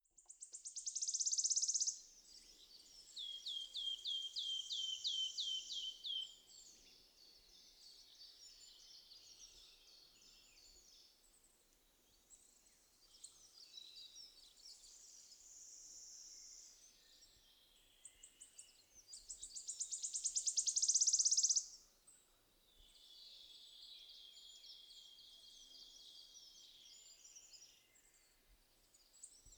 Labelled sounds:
Wood Warbler (Phylloscopus sibilatrix)
- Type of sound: song
- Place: Vetla, Järva Parish, Harju maakond, Estonia
- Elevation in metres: 80
- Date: 2019-05-13 10:30